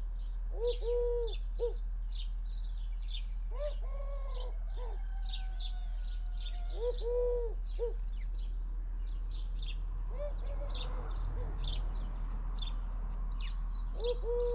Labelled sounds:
Eurasian Collared Dove (Streptopelia decaocto)